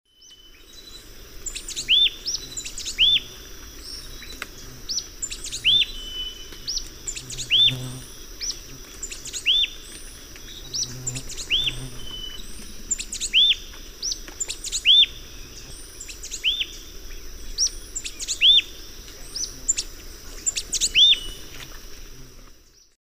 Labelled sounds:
Thick-billed Euphonia (Euphonia laniirostris)
- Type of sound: song
- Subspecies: melanura
- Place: Napo: Río Hollín 17 road km NE Archidona, Ecuador
- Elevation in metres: 750